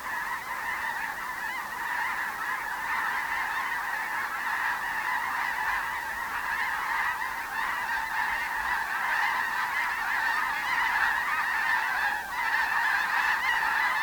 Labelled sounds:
Snow Goose (Anser caerulescens)
- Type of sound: call